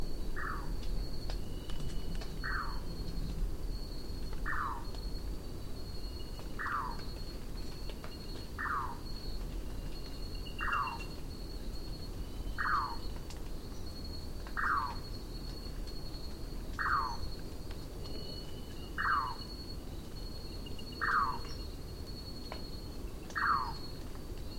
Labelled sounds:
Eared Poorwill (Nyctiphrynus mcleodii)
- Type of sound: song
- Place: El ocotal, Comala, Colima, Mexico
- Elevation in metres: 1400
- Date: 2016-08-22 06:30
- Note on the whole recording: wildtronics mono amplified dr05 monopod